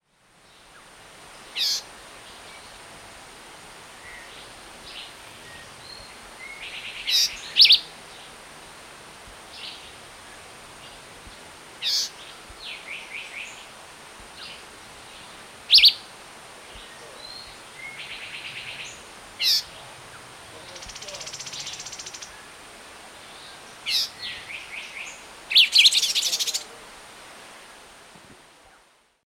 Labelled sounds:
Yellow-green Vireo (Vireo flavoviridis)
- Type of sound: call, song
- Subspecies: flavoviridis
- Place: Upper Cajón del Carrizo, San Pedro de la Cueva, Sonora, Mexico
- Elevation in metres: 600
- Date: 2022-07-25 9:34
- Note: Calls and song phrases from two individuals; chatter at the end was an interaction/chase between both birds